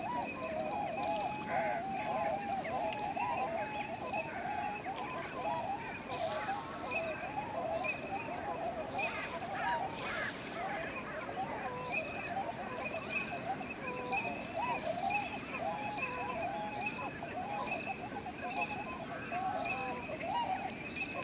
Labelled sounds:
Tundra Swan (Cygnus columbianus)
- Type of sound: call, song
- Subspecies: bewickii
- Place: Radonvilliers, Aube, Grand Est, France
- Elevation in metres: 140
- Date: 2022-01-01 07:30